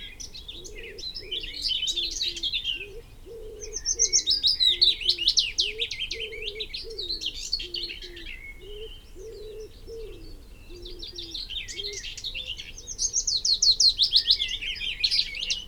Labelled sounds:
Willow Warbler (Phylloscopus trochilus)
- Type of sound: song